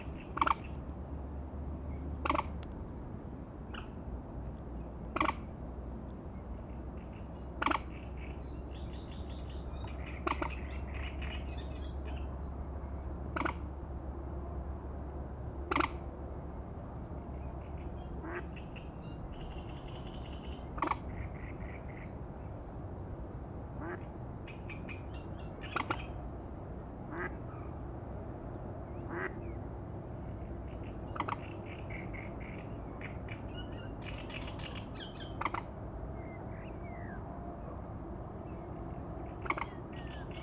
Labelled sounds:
Common Moorhen (Gallinula chloropus)
- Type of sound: call
- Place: Mykolaiv, Mykolaivs'kyi district, Lviv Oblast, Ukraine
- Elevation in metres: 280
- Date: 2023-06-13 16:30